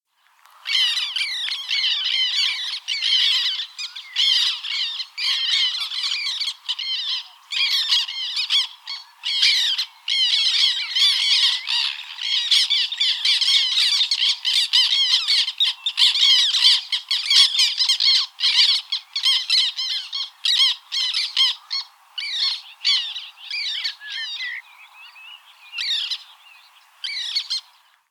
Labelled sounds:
Black Tern (Chlidonias niger)
- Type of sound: call
- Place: Ostroher Moor, Dithmarschen, Schleswig-Holstein, Germany
- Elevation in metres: 0
- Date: 2012-05-27
- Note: over one of several big bog ponds with natural and artificial breeding places. Calls of a small group of birds. Same birds as XC102220 and XC102221